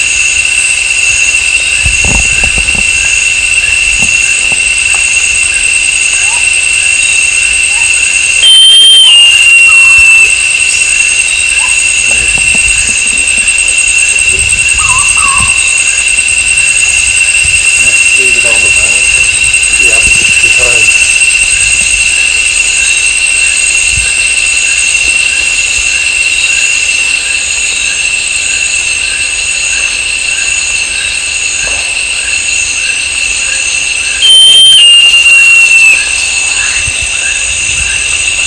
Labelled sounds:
Great Jacamar (Jacamerops aureus)
- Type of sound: song